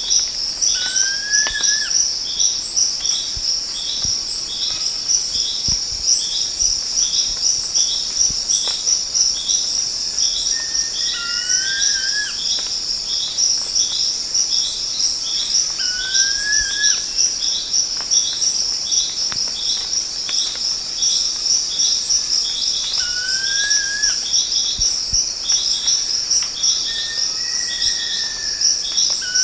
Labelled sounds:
Rufous-tailed Flatbill (Ramphotrigon ruficauda)
- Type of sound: song?